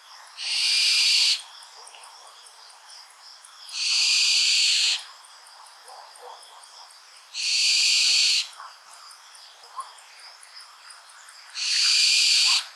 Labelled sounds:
Western Barn Owl (Tyto alba)
- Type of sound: call
- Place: Lansargues, Hérault, Occitanie, France
- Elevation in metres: 0
- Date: 2017-07-31 22:00
- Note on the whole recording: Probably juvenile